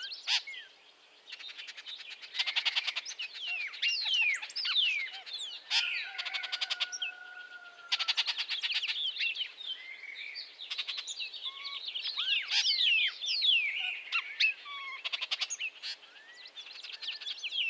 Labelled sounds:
Bullock's Oriole (Icterus bullockii)